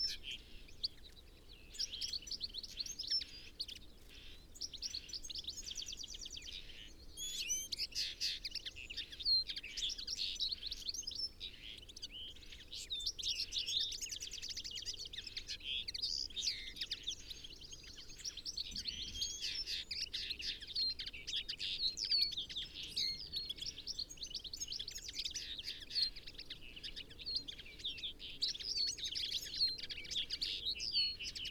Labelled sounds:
European Goldfinch (Carduelis carduelis)